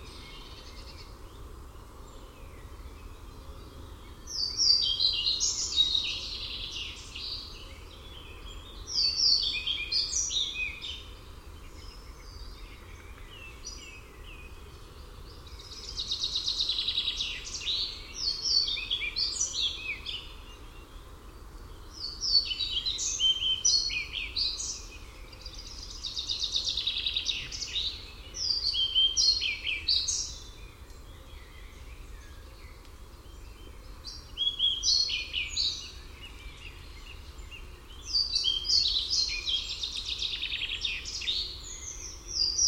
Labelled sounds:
European Pied Flycatcher (Ficedula hypoleuca)
- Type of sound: song